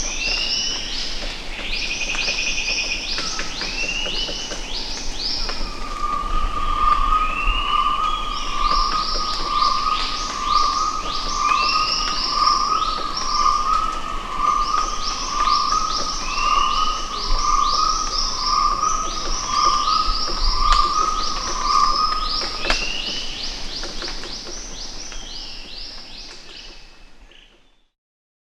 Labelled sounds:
Green-legged Partridge (Tropicoperdix chloropus)
- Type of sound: call